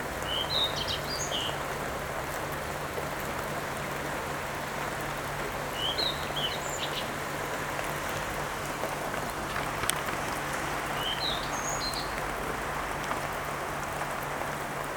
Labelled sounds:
Common Redstart (Phoenicurus phoenicurus)
- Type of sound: song